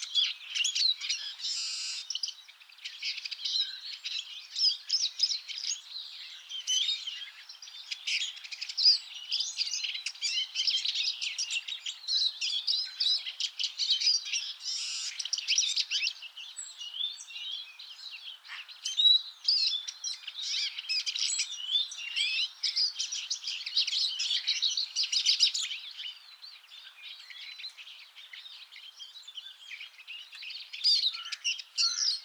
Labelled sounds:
Eurasian Siskin (Spinus spinus)